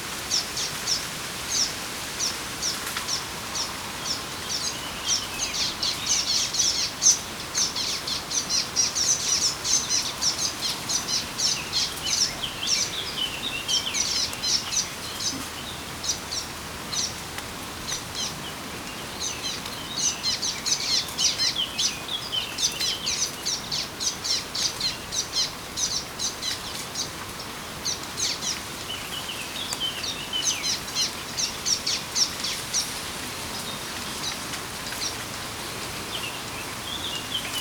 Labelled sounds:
Common Waxbill (Estrilda astrild)